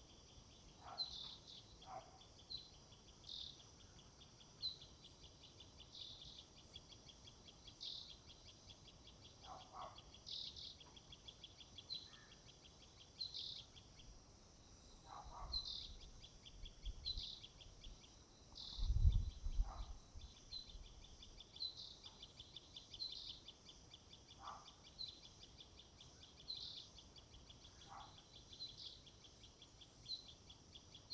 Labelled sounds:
Little Pied Flycatcher (Ficedula westermanni)
- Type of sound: song